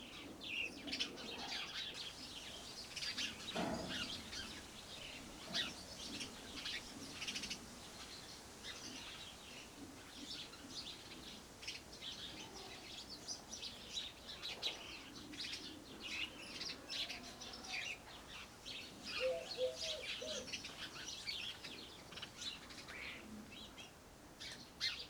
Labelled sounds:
House Sparrow (Passer domesticus)
- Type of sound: call
- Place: Gmina Krzemieniewo (near Bojanice), leszczyński, Wielkopolskie, Poland
- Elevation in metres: 100
- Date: 2020-08-29 12:00
- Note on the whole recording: Small old orchard in the village adjacent to small pig farm. Pigs. Insects. Apple falling down from the tree - 2:31. Recorder Zoom H1N. No edit